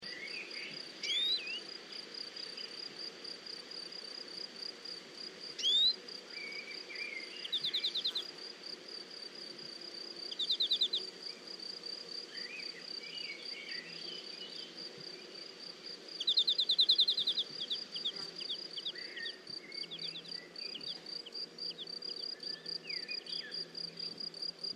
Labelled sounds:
European Greenfinch (Chloris chloris)
- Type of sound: alarm call, flight call
- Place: Ne, Città Metropolitana di Genova, Liguria, Italy
- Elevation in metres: 360
- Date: 2023-06-09 15:00